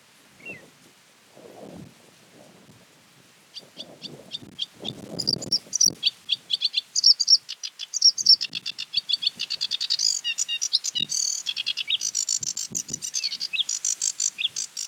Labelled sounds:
Sedge Warbler (Acrocephalus schoenobaenus)
- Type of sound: song